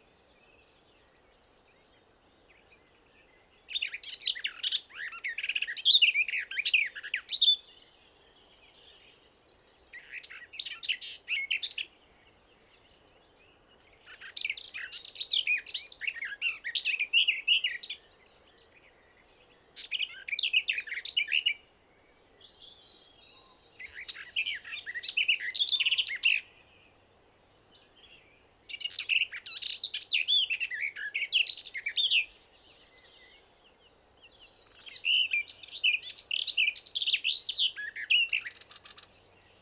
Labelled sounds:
Garden Warbler (Sylvia borin)
- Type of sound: song